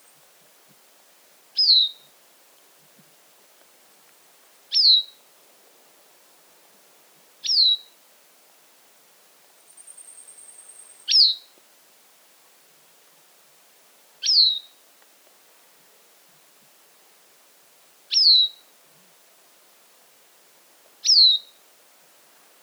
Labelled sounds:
Bicknell's Thrush (Catharus bicknelli)
- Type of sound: call